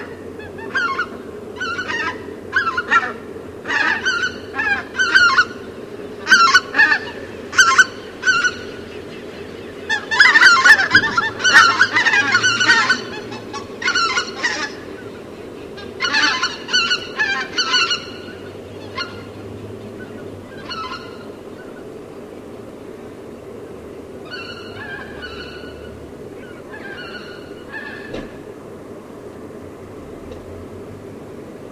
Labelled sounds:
Greater White-fronted Goose (Anser albifrons)